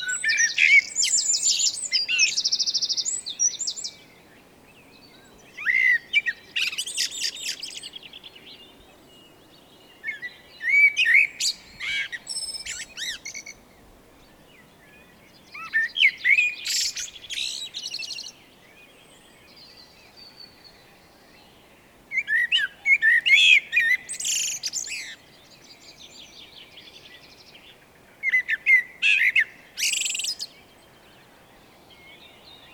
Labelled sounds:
Common Blackbird (Turdus merula)
- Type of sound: song